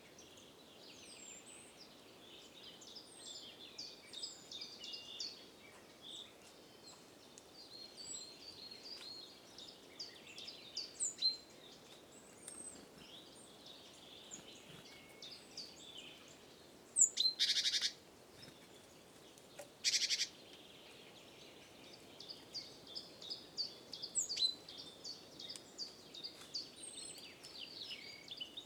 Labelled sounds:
Common Chaffinch (Fringilla coelebs)
- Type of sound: song